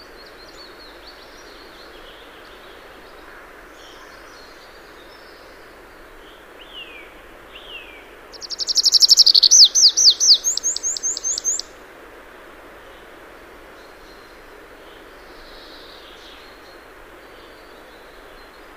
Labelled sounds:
Tree Pipit (Anthus trivialis)
- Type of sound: song